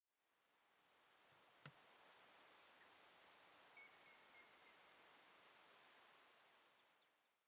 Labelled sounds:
Grey-headed Woodpecker (Picus canus)
- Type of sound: song
- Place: Mora Municipality, Dalarnas län, Sweden
- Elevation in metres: 400
- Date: 2021-06-05 13:15
- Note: Distant bird. Mod: Highpass (800), + fade in/out